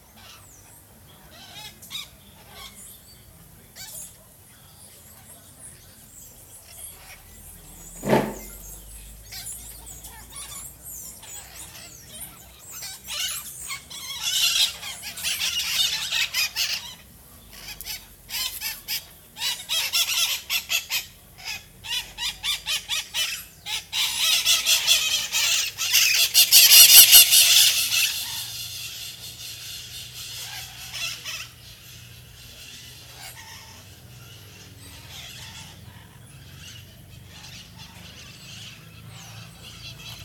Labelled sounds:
White-eyed Parakeet (Psittacara leucophthalmus)
- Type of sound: song